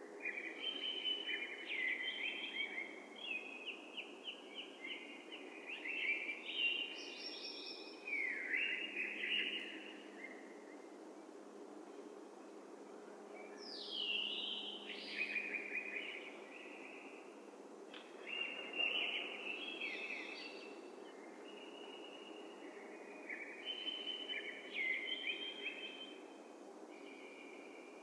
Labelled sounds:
Chinese Blackbird (Turdus mandarinus)
- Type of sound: dawn song